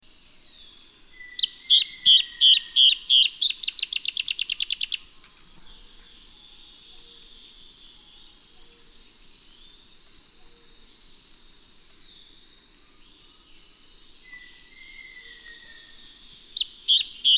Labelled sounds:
Striated Antbird (Drymophila devillei)
- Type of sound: song
- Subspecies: devillei
- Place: El Para, east of Archidona, Napo, Ecuador
- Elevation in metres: 750
- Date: 2011-01-14 08:30